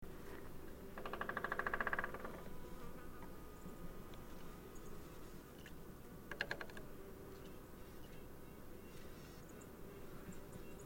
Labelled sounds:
American Three-toed Woodpecker (Picoides dorsalis)
- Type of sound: call, drumming
- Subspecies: fasciatus
- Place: Sunrise, Mount Rainier, Pierce County, Washington, United States
- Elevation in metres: 1950
- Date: 2009-09-22 10:00
- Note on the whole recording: male drumming in response to playback, then calling in apparent response to Evening Grosbeaks flying over